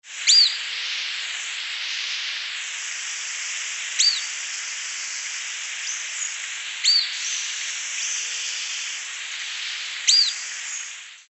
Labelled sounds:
Social Flycatcher (Myiozetetes similis)
- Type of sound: call
- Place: Reserva Itaipu, Alta Parana, Paraguay
- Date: 2000-05-14